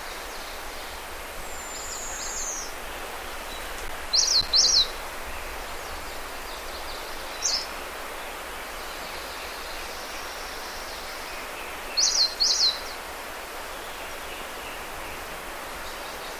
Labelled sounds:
Hume's Leaf Warbler (Phylloscopus humei)